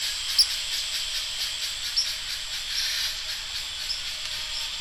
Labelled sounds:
Straight-billed Hermit (Phaethornis bourcieri)
- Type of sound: call
- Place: Gareno Lodge, Napo, Ecuador
- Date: 2006-02-17 16:00
- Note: ID certainty 100%. (Archiv. tape 192 side B track 48 seq. A)